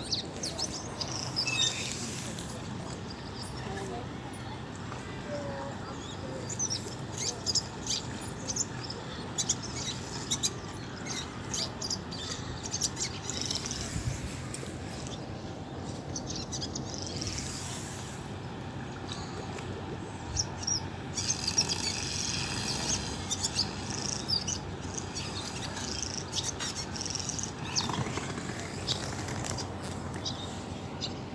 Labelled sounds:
Welcome Swallow (Hirundo neoxena)
- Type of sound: song